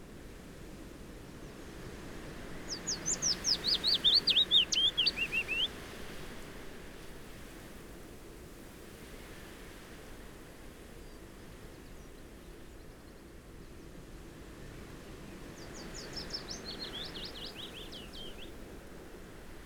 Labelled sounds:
Willow Warbler (Phylloscopus trochilus)
- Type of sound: song
- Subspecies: trochilus
- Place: Ryedale District, (near Helperthorpe), North Yorkshire, England, United Kingdom
- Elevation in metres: 80
- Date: 2019-05-27 04:58
- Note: Willow warbler song ... parabolic ... background noise